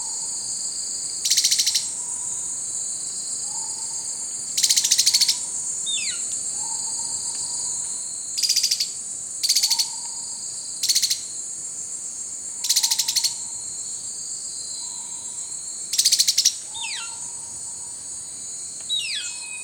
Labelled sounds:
Spot-winged Antbird (Myrmelastes leucostigma)
- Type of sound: call
- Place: 1km from Nanay River, near Mishana, Peru
- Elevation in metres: 100
- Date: 2014-10-02 17:00